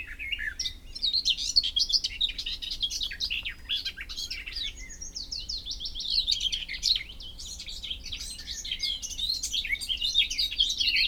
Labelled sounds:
Garden Warbler (Sylvia borin)
- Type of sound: song